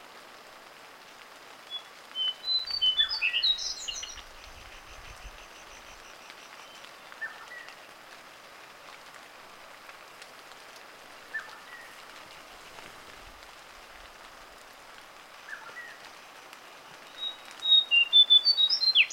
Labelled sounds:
Lesser Shortwing (Brachypteryx leucophris)
- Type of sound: song